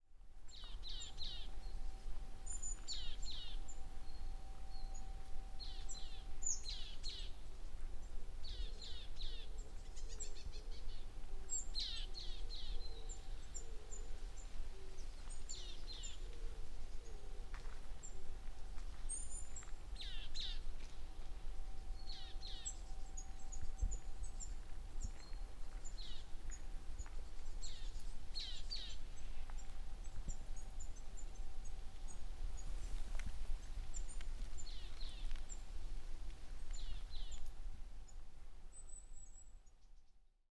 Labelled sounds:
Willow Tit (Poecile montanus)
- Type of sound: call
- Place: Shchuchinskiy, Burabay District, Akmola Province, Kazakhstan
- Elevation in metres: 400
- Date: 2022-07-10 06:30
- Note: Several calling whilst part of a foraging flock, in large tree on edge of clearing